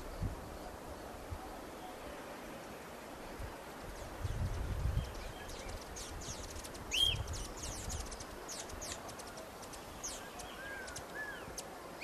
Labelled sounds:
White-crested Elaenia (Elaenia albiceps)